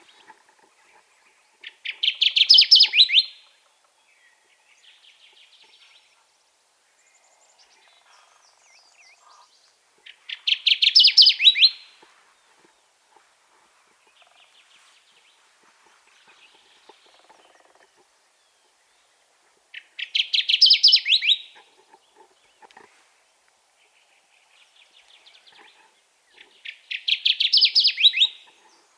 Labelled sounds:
Kirtland's Warbler (Setophaga kirtlandii)
- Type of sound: song
- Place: Curtis & Kobbs Rd, Michigan, United States
- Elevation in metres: 240
- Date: 2018-05-12 07:45
- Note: Natural vocalizations in young Jack Pine. This is male number 3